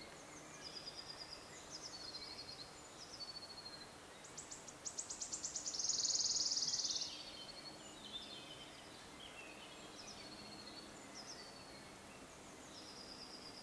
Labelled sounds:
Wood Warbler (Phylloscopus sibilatrix)
- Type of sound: song